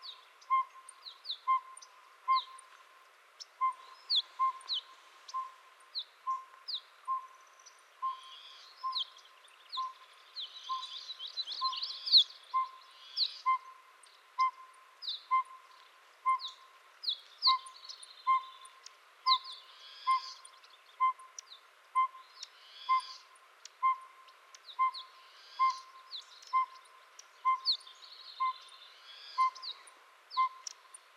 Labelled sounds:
Northern Pygmy Owl (Glaucidium californicum)
- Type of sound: song